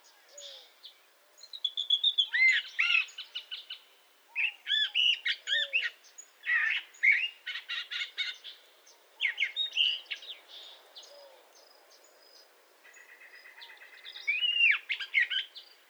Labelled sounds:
Crissal Thrasher (Toxostoma crissale)
- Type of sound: song